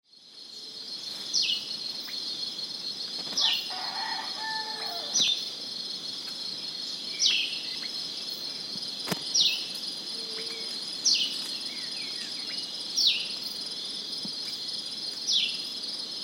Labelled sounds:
Chivi Vireo (Vireo chivi)
- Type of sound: call
- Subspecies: pectoralis
- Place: Zumba, Zamora Chinchipe, Ecuador
- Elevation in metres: 1400
- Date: 2016-02-16 06:30